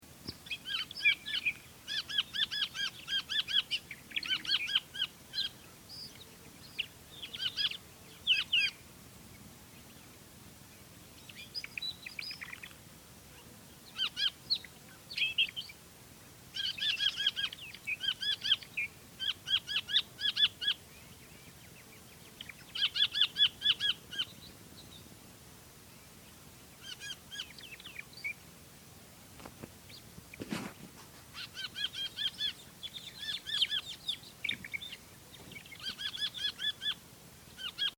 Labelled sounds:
Grey-headed Honeyeater (Ptilotula keartlandi)
- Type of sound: call
- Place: Western Hamersley Range, WA, Australia
- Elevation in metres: 380
- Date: 2012-05-10 8:26
- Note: Several birds responding to pishing